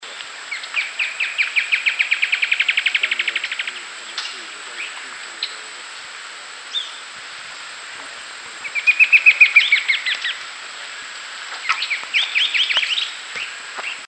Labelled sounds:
Spot-tailed Antwren (Herpsilochmus sticturus)
- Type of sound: song
- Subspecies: sticturus
- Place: Iwokrama Forest, Guyana
- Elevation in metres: 80
- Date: 2006-11-22 15:25